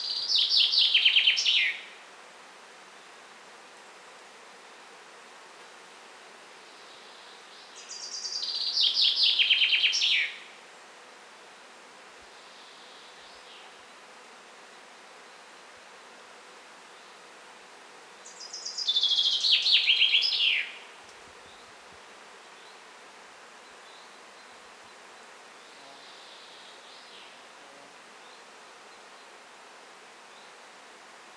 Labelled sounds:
Common Chaffinch (Fringilla coelebs)
- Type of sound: song